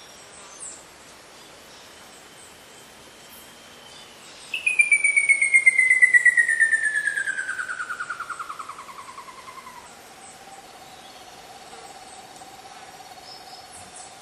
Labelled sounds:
Slaty Bristlefront (Merulaxis ater)